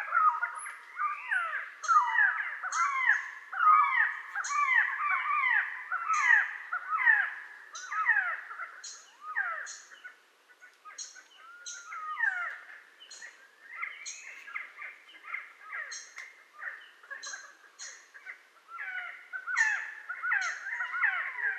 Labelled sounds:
Resplendent Quetzal (Pharomachrus mocinno)
- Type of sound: call